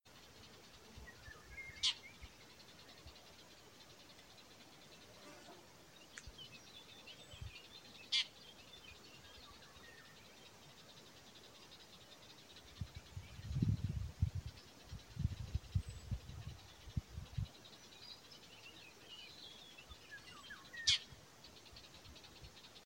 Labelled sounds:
Red-backed Shrike (Lanius collurio)
- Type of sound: call
- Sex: male
- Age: adult
- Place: Lapovci, Općina Trnava, Osječko-baranjska županija, Croatia
- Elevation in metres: 150
- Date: 2021-06-17 08:00